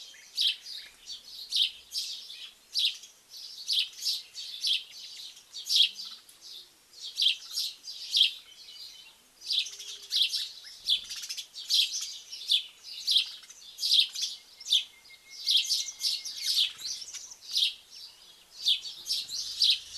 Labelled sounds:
House Sparrow (Passer domesticus)